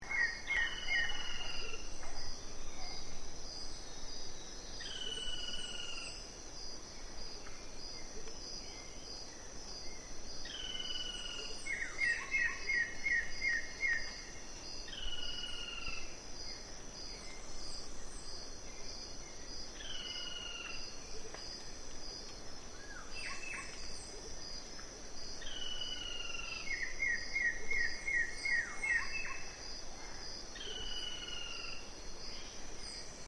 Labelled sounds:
Goeldi's Antbird (Percnostola goeldii)
- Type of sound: song
- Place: Manu Learning Center, Madre de Dios, Peru
- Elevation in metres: 500
- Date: 2011-06-05 05:53